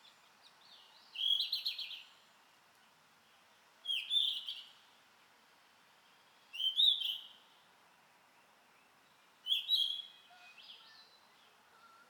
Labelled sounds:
Yellow-rumped Flycatcher (Ficedula zanthopygia)
- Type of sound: song